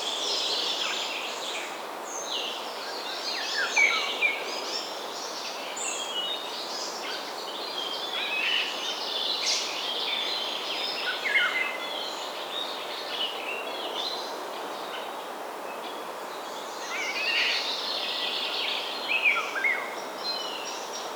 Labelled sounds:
Eurasian Golden Oriole (Oriolus oriolus)